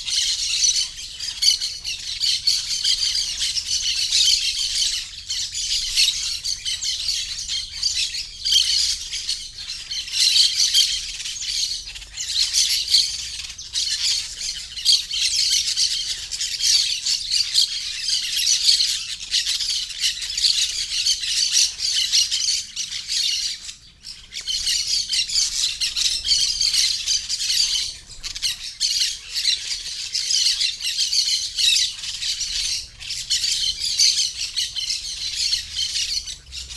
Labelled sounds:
Yellow-chevroned Parakeet (Brotogeris chiriri)
- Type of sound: song